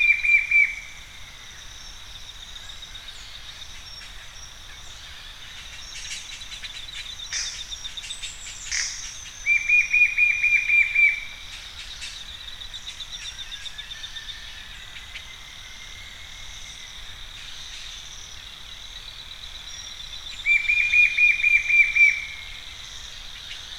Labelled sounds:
White-shouldered Fire-eye (Pyriglena leucoptera)
- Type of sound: song